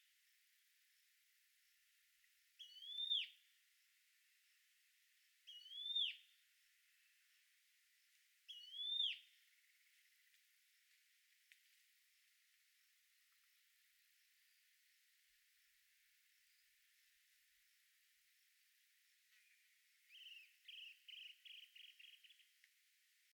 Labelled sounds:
Stripe-backed Antbird (Myrmorchilus strigilatus)
- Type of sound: call